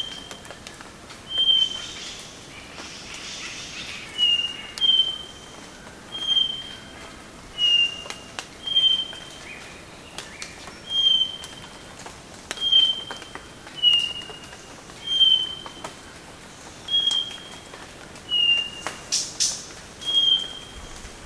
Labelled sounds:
White-tailed Flycatcher (Cyornis concretus)